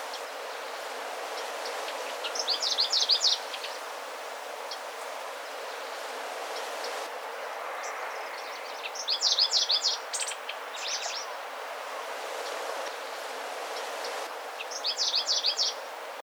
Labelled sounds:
Styan's Grasshopper Warbler (Helopsaltes pleskei)
- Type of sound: song